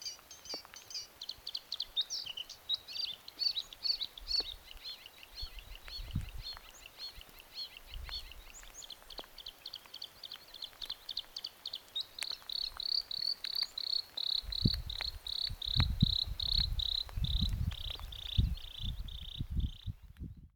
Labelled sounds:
Bluethroat (Luscinia svecica)
- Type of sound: song